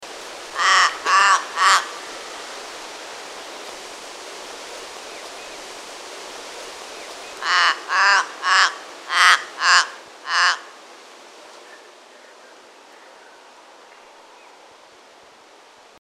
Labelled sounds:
Forest Raven (Corvus tasmanicus)
- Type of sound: call
- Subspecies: tasmanicus
- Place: South Bruny Island, TAS, Australia
- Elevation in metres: 10
- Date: 2015-11-02 15:05